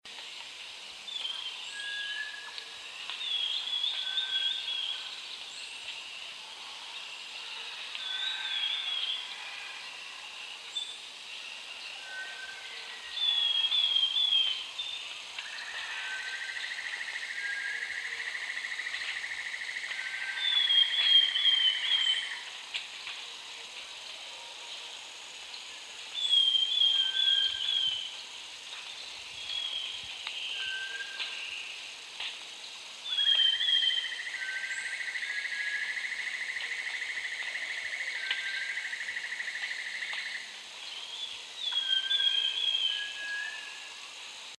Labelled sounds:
Chestnut-crowned Becard (Pachyramphus castaneus)
- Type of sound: song
- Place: Reserva Biológica do Jarú, Ji-Paraná, Rondônia, Brazil
- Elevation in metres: 250
- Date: 2006-09-15 7:01
- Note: DCB 549-7f